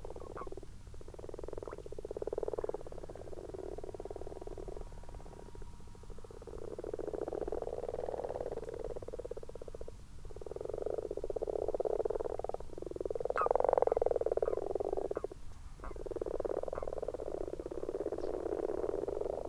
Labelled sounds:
Common Frog (Rana temporaria)
- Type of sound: advertisement call